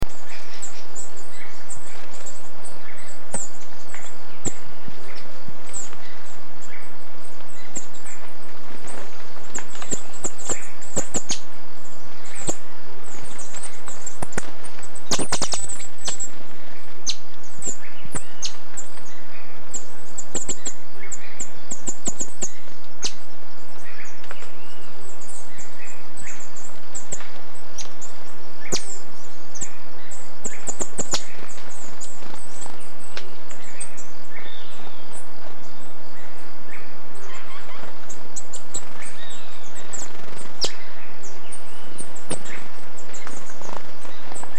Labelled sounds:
Brassy-breasted Tanager (Tangara desmaresti)
- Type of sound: call
- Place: Reserva Ecológica de Guapiaçu, RJ, Brazil
- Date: 2007-07-02 10:45